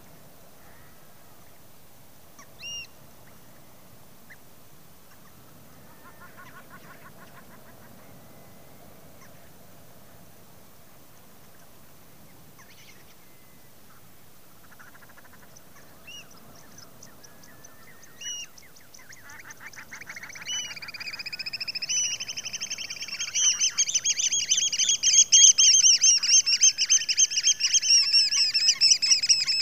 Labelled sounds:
Eurasian Oystercatcher (Haematopus ostralegus)
- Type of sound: nocturnal flight call
- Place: Coddstown, Wexford, County Wexford, Ireland
- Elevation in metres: 0
- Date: 2022-04-19 03:00